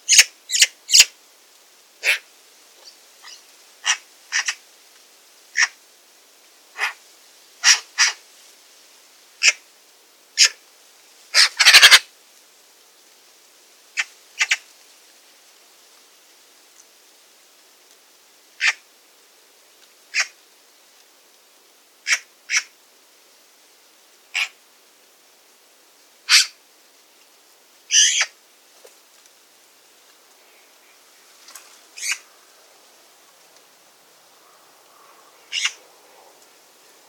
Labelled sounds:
Eurasian Magpie (Pica pica)
- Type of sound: call